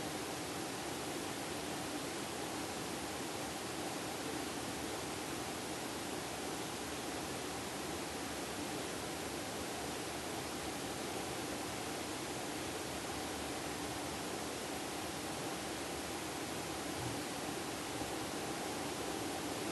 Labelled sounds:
Black Woodpecker (Dryocopus martius)
- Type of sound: drumming